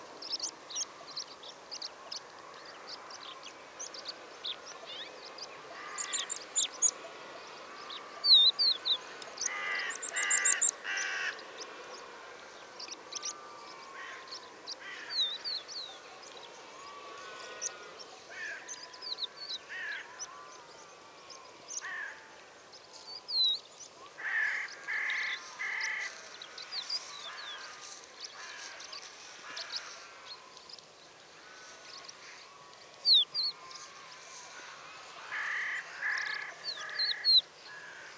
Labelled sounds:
Richard's Pipit (Anthus richardi)
- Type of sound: call, flight call
- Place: Mas Chauvet / ISTRES, France
- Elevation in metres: 30
- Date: 2021-11-21 10:00